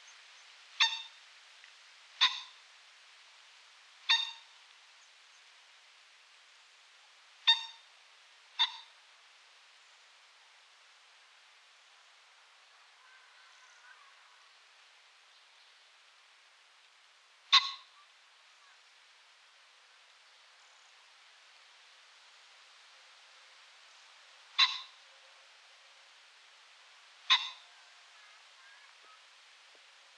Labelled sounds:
Common Pheasant (Phasianus colchicus)
- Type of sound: call